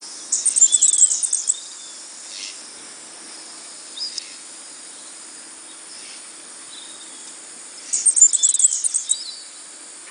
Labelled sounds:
Sooty Grassquit (Asemospiza fuliginosa)
- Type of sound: song
- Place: Vidal Ramos, Santa Catarina, Brazil
- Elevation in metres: 360
- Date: 2012-10-31 08:23